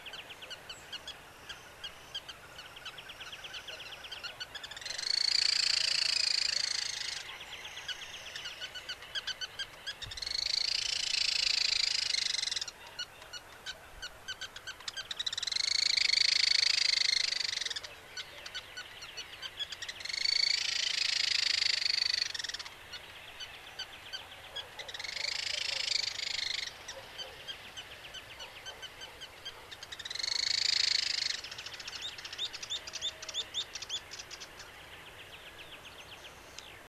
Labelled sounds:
Des Murs's Wiretail (Sylviorthorhynchus desmurii)